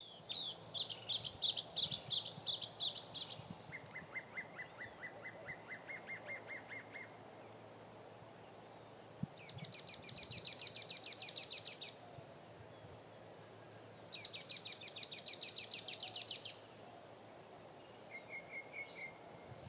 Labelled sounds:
Northern Mockingbird (Mimus polyglottos)
- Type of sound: song
- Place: Canal Point, Grand Cayman, United Kingdom
- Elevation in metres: 0
- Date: 2017-04-29 07:00